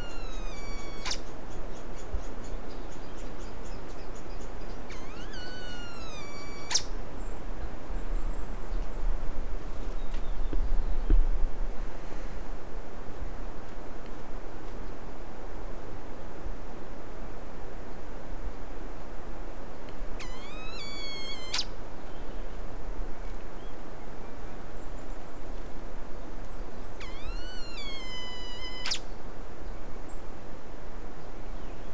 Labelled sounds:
Strong-billed Woodcreeper (Xiphocolaptes promeropirhynchus)